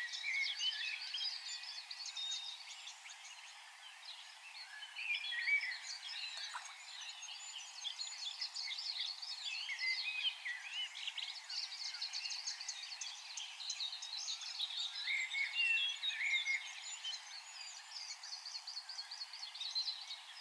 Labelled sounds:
Common Blackbird (Turdus merula)
- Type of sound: song